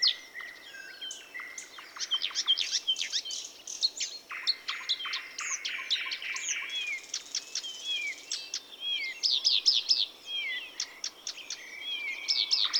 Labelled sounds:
Blyth's Reed Warbler (Acrocephalus dumetorum)